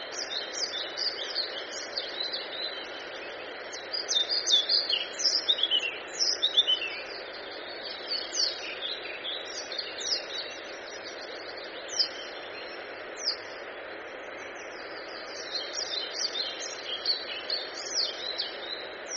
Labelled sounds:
European Pied Flycatcher (Ficedula hypoleuca)
- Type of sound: song